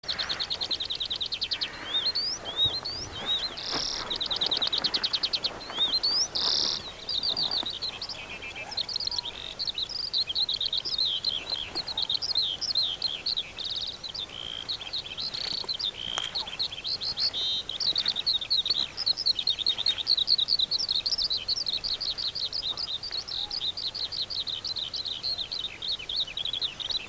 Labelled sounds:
Eurasian Skylark (Alauda arvensis)
- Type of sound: imitation, song
- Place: Khonuu, Momskiy Natsional'nyy Ulus, Respublika Sakha (Yakutiya), Russian Federation
- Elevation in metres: 200
- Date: 2021-06-07 04:00